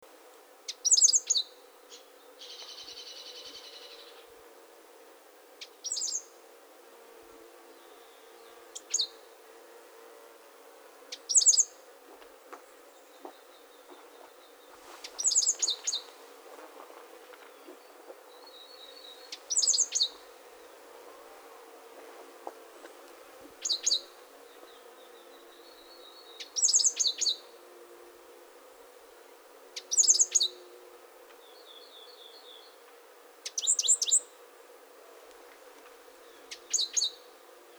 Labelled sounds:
Five-striped Sparrow (Amphispizopsis quinquestriata)
- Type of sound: song
- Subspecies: septentrionalis
- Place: California Gulch, Arizona, United States
- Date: 2009-05-06